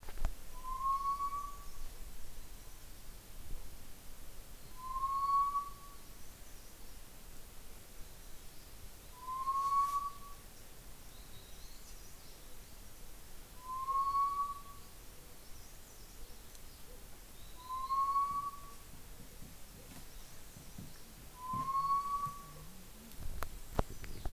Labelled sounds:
Hill Partridge (Arborophila torqueola)
- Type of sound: call
- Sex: male
- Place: Uliyani, Pauri Garhwal, Uttarakhand, India
- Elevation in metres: 2000
- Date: 2017-07-27 15:24